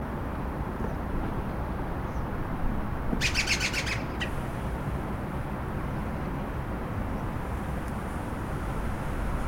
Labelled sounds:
Black-throated Thrush (Turdus atrogularis)
- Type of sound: call, flight call
- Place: Hoograven-Noord, Utrecht, Utrecht, Netherlands
- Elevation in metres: 0
- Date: 2012-01-27 18:27
- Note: Call during take off from Robinia to roosting site